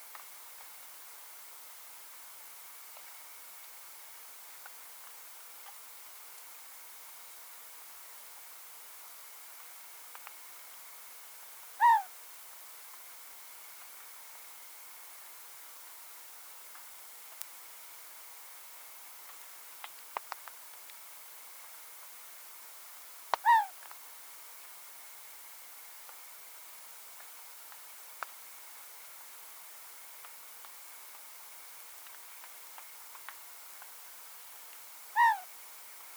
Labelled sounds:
Long-whiskered Owlet (Xenoglaux loweryi)
- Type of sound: song